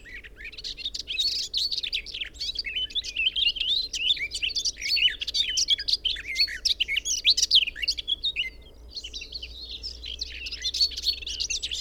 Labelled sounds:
Garden Warbler (Sylvia borin)
- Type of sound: song